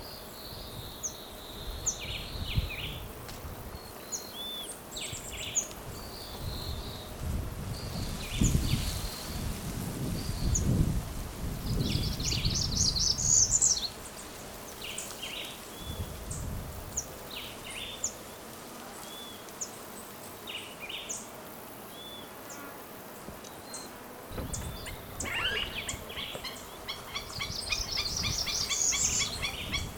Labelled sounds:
Northern Parula (Setophaga americana)